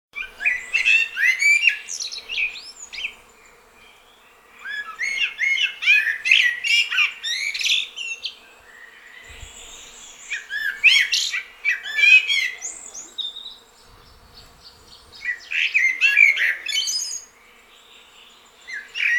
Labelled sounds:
Common Blackbird (Turdus merula)
- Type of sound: Song
- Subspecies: cabrerae
- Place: Aguamansa, Tenerife, Canary Islands, Spain
- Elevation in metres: 1200
- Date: 2010-03-08 12:46
- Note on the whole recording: Full song of male